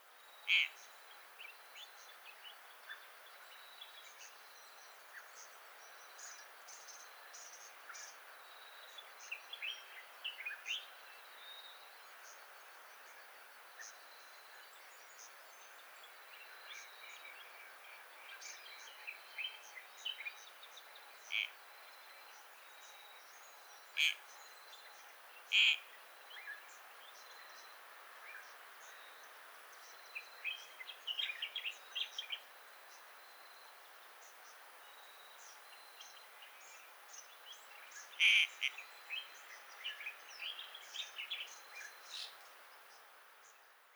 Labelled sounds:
Blue-bellied Roller (Coracias cyanogaster)
- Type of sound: call
- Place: Diembéring (fields SW), Oussouye, Casamance, Senegal
- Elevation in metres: 10
- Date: 2017-03-06 07:30
- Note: Single bird calling while perched on a baobab, before flying off